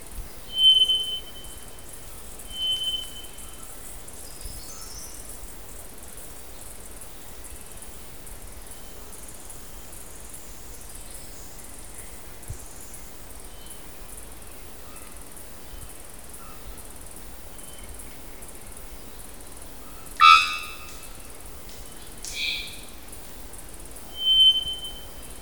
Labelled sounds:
Three-wattled Bellbird (Procnias tricarunculatus)
- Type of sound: song